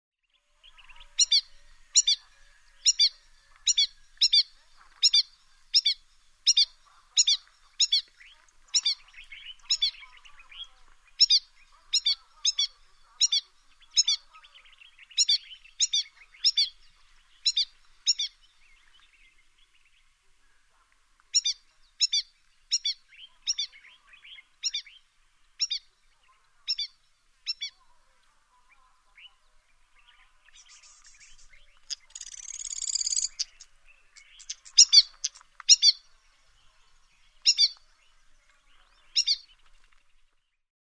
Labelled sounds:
Rock-loving Cisticola (Cisticola emini)